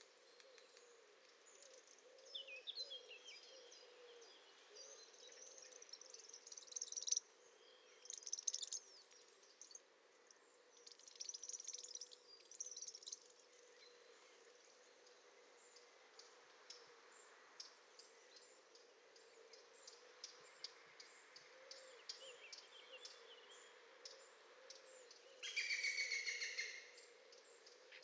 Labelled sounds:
Common Grasshopper Warbler (Locustella naevia)
- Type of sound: subsong